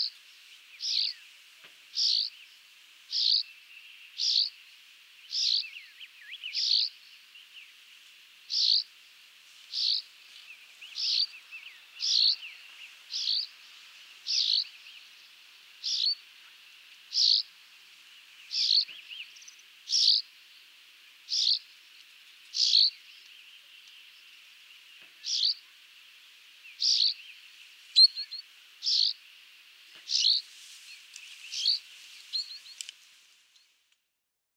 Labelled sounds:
Pink-rumped Rosefinch (Carpodacus waltoni)
- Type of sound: song